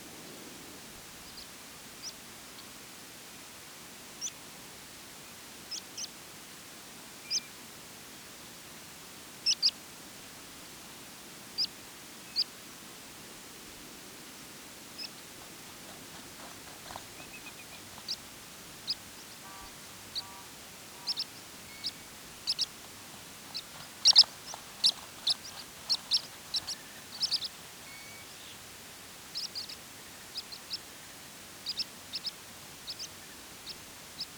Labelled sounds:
Meadow Pipit (Anthus pratensis)